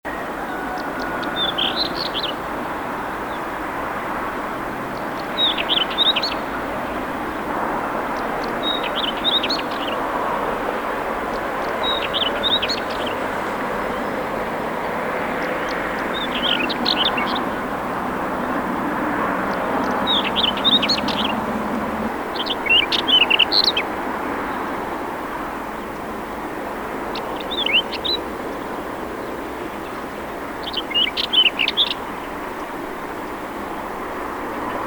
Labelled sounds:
Black Wheatear (Oenanthe leucura)
- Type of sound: song
- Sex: male
- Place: Gouvães do Douro, Sabrosa, Vila Real, Portugal
- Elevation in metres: 240
- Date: 2016-01-31 16:00